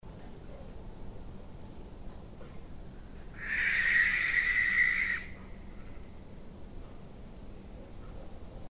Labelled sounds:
Western Barn Owl (Tyto alba)
- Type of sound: call
- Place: Louth, Ireland
- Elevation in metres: 40
- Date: 2022-04-17 00:30